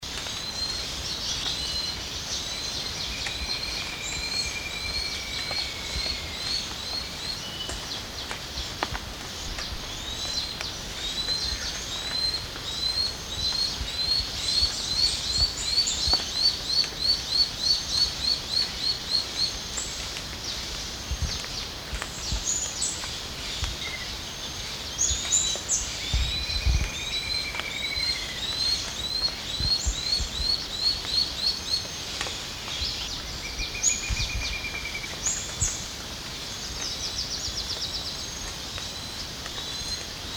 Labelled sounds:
Lanceolated Monklet (Micromonacha lanceolata)
- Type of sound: song
- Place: Esmeraldas: 18.5 road km NNW Alto Tambo, Ecuador
- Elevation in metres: 450
- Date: 1992-02-18